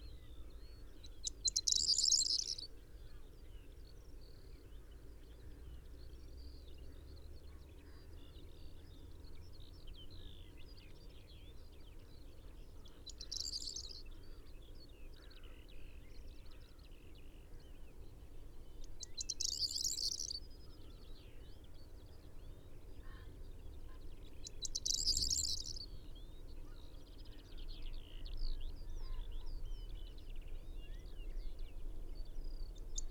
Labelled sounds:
Corn Bunting (Emberiza calandra)
- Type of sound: song